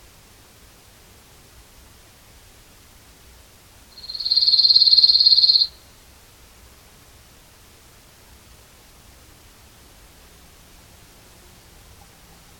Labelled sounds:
Cirl Bunting (Emberiza cirlus)
- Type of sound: song